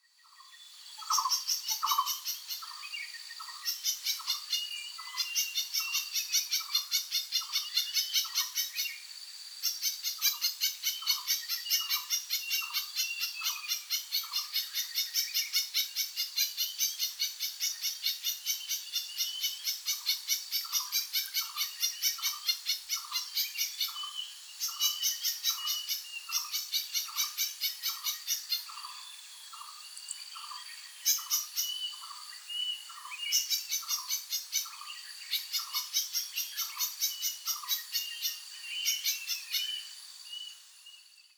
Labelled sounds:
Little Spiderhunter (Arachnothera longirostra)
- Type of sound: song
- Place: Nahm Dong park, Ban Xiang, Luang Prabang, Laos
- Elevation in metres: 550
- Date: 2021-04-12 07:00